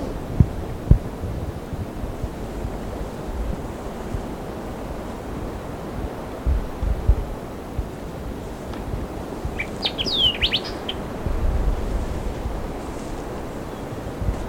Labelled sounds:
White-eyed Vireo (Vireo griseus)
- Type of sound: song